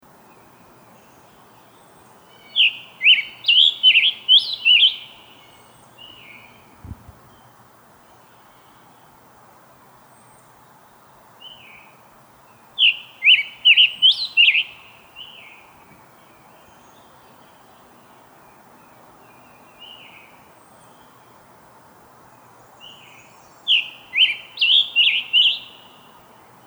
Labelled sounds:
Scarlet Tanager (Piranga olivacea)
- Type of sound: song
- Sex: male
- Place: Mine Falls, Nashua, Hillsborough County, New Hampshire, United States
- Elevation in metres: 50
- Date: 2018-05-13 09:00